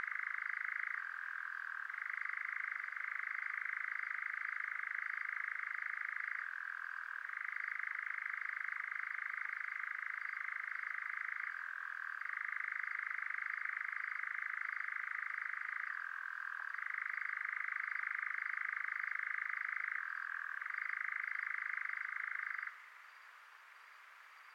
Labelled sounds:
European Nightjar (Caprimulgus europaeus)
- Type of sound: song